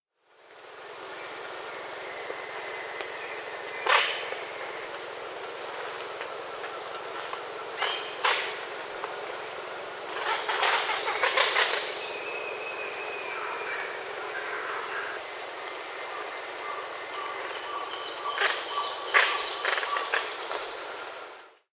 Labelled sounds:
Black-throated Toucanet (Aulacorhynchus atrogularis)
- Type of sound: call
- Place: Pantiacolla Lodge, Madre de Dios, Peru
- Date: 2009-07-27 08:00
- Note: ID certainty 100%. (Archiv. tape 545 side A track 45 seq. A)